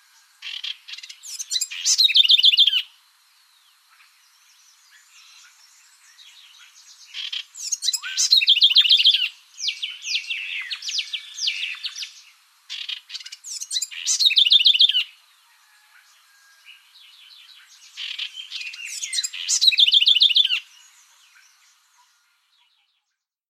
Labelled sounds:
House Wren (Troglodytes aedon)
- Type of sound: song